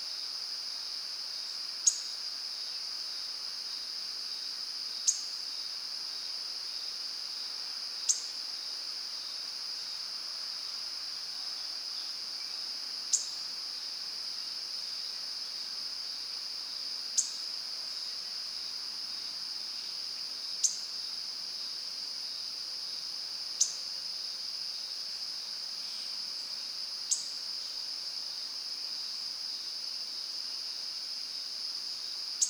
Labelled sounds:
Indigo Bunting (Passerina cyanea)